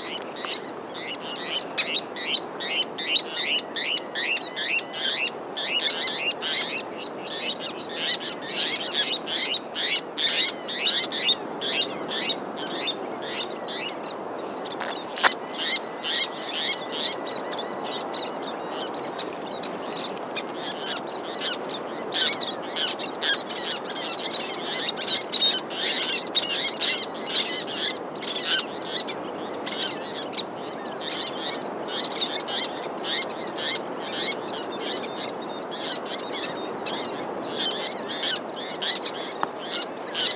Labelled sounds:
Least Tern (Sternula antillarum)
- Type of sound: call